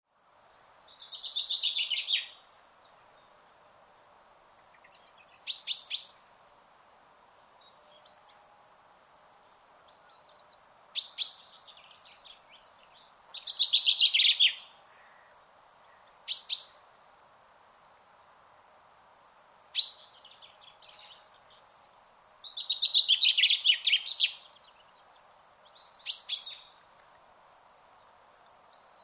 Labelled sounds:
Common Chaffinch (Fringilla coelebs)
- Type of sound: call, song
- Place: Engelenberg z, Meijendel, Wassenaar, ZH, Netherlands
- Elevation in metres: 8
- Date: 2012-02-20 09:00
- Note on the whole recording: Almost full song. [52.123, 4.338]